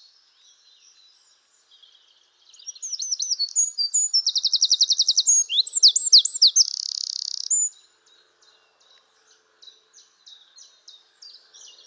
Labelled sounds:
Eurasian Wren (Troglodytes troglodytes)